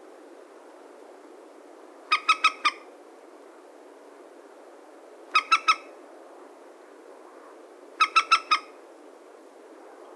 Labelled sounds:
Common Moorhen (Gallinula chloropus)
- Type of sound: call